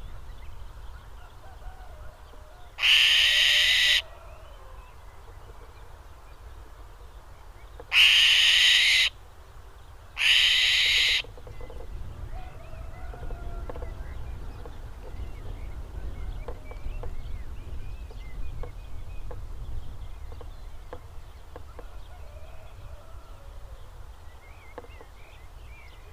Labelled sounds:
Black-winged Kite (Elanus caeruleus)